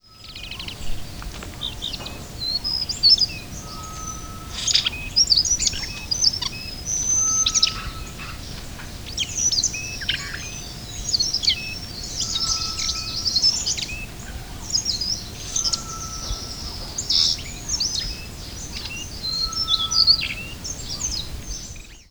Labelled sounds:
Himalayan Shortwing (Brachypteryx cruralis)
- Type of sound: call, subsong
- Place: Ang Ka Summit Trail, Doi Inthanon National Park, Thailand
- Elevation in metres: 2600
- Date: 1991-03-19